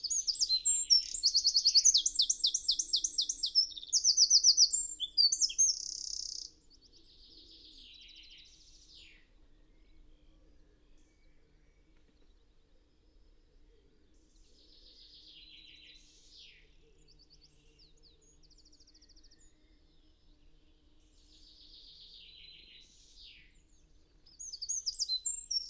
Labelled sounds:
Eurasian Wren (Troglodytes troglodytes)
- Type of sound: song
- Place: Ryedale District (near West Lutton), North Yorkshire, England, United Kingdom
- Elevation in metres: 100
- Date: 2017-06-15 06:51